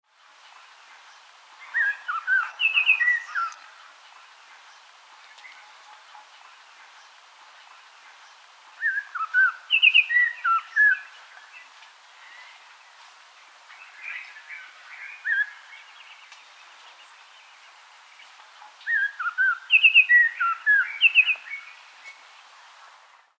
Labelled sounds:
Rwenzori Hill Babbler (Sylvia atriceps)
- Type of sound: song
- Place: Mgahinga National Park, Kisoro, Uganda
- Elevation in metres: 2400
- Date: 2015-02-24 06:27